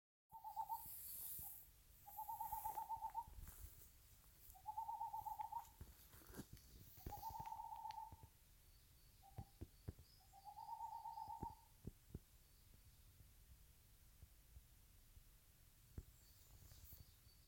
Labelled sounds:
Boreal Owl (Aegolius funereus)
- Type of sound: song
- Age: adult
- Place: Arrondissement de Foix (near Luzenac), Ariege, Occitanie, France
- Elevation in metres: 1700
- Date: 2024-02-18 11:00
- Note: chant diurne. enregistré au téléphone sous l'arbre où elle était (à 10m)